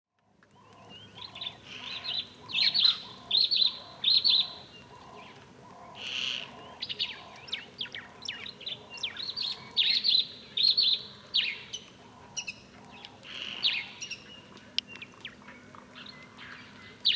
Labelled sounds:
Long-billed Crombec (Sylvietta rufescens)
- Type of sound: song
- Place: Northern Tuli Game Reserve, Botswana
- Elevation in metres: 550
- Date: 2023-09-08 07:00